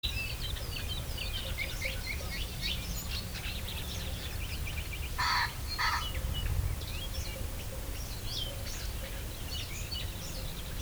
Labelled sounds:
Common Pheasant (Phasianus colchicus)
- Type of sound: song
- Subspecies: zerafschanicus
- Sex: male
- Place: Karaulbazar District, Bukhara Province, Uzbekistan
- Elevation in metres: 220
- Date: 2014-05-09 05:00